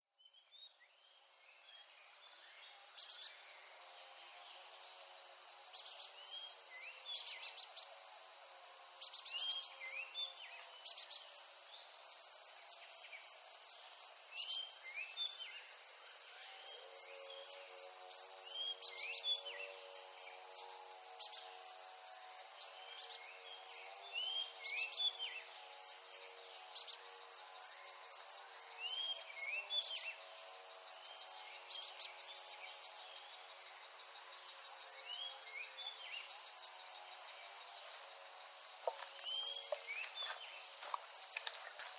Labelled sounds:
Black-throated Sunbird (Aethopyga saturata)
- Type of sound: alarm call
- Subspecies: wrayi
- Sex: female
- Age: adult
- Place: Fraser's Hill, Pahang, Malaysia
- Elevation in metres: 1300
- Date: 2023-05-11 10:30
- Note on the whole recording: 2 individual female sunbird